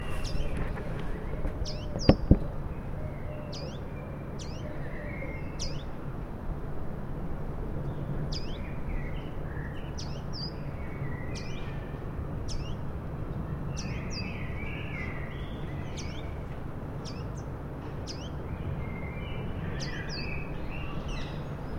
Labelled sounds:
Pallas's Leaf Warbler (Phylloscopus proregulus)
- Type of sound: call
- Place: Haarlem, Haarlem, Noord-Holland, Netherlands
- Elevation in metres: 10
- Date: 2019-04-09 08:31
- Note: The Common Linnet ( Linaria cannabina) like calls. Some of them immediately followed by a higher-pitched note. One call of a Rose-ringed Parakeet at end. In a small city park in Haarlem